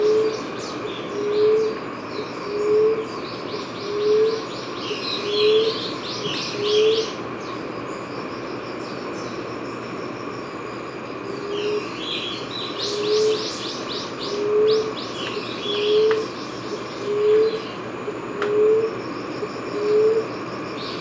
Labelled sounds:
Common Emerald Dove (Chalcophaps indica)
- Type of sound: song
- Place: Orchid Island, Taiwan
- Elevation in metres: 40
- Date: 2020-04-17 06:30